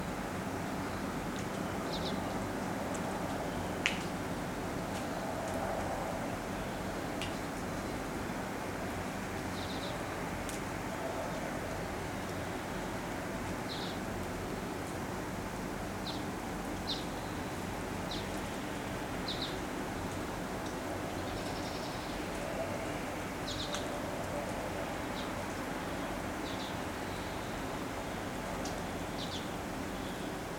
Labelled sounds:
Lesser Redpoll (Acanthis cabaret)
- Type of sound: nocturnal flight call
- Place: Dunkerque, Nord, Hauts-de-France, France
- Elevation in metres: 10
- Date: 2020-11-14 04:54